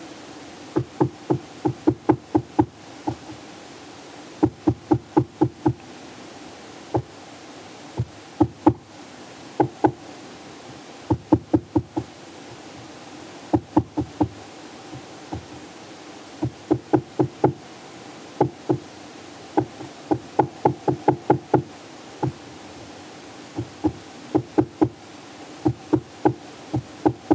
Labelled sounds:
Black Woodpecker (Dryocopus martius)
- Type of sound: drumming